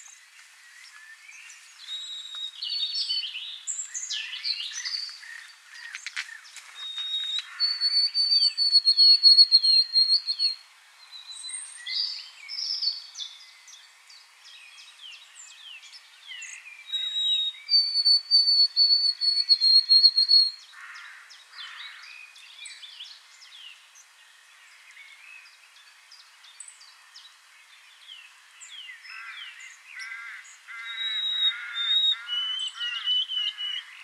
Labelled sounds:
White-throated Sparrow (Zonotrichia albicollis)
- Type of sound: song